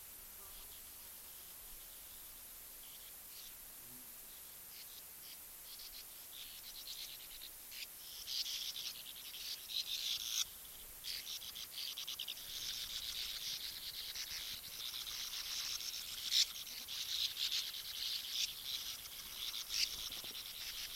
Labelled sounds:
Sand Martin (Riparia riparia)
- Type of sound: call, song
- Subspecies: riparia
- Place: Foam Lake No. 276 (near Leslie), Division No. 10, Saskatchewan, Canada
- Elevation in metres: 550
- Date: 2013-06-24 14:44